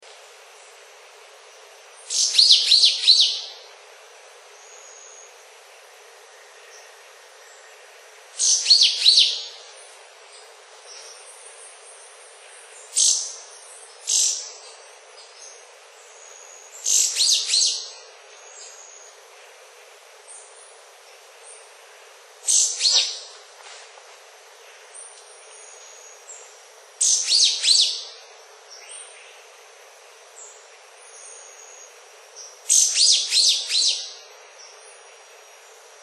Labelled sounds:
Yellow-green Grosbeak (Caryothraustes canadensis)
- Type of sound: alarm call
- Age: adult
- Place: Fazenda Bananeiras, Estação Ecológica de Murici, State of Alagoas, Brazil
- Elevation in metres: 550
- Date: 2010-02-20 07:30